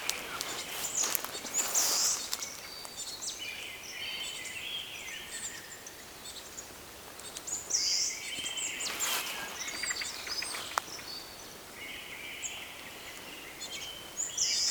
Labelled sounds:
Marsh Tit (Poecile palustris)
- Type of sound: call